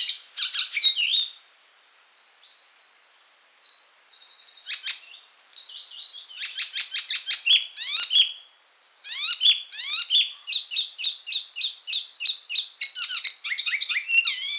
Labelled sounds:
Icterine Warbler (Hippolais icterina)